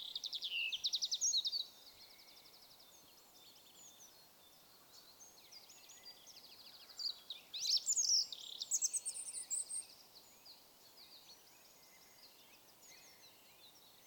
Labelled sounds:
European Robin (Erithacus rubecula)
- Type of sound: song